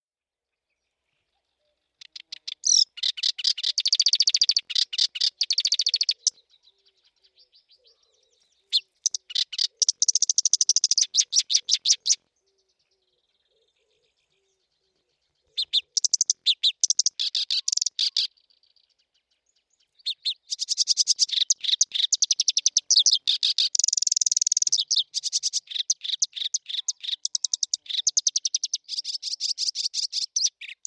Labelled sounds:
Black-browed Reed Warbler (Acrocephalus bistrigiceps)
- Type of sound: song
- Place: Muraviovka Park, Russian Federation
- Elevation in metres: 120
- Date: 2016-05-31 18:03